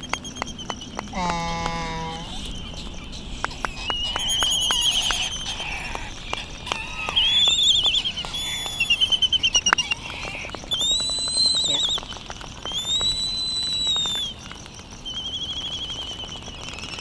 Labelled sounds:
Laysan Albatross (Phoebastria immutabilis)